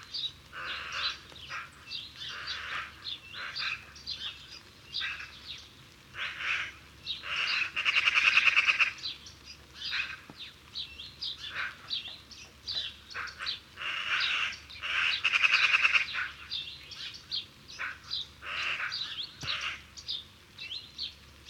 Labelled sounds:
Eurasian Magpie (Pica pica)
- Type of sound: alarm call